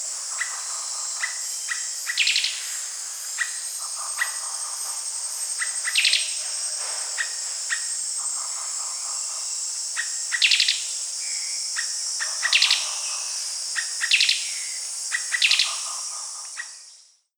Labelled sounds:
Cinereous Antshrike (Thamnomanes caesius)
- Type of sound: call
- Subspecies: glaucus
- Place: Sani Lodge, Sucumbíos, Ecuador
- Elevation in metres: 240
- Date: 2019-04-30 16:00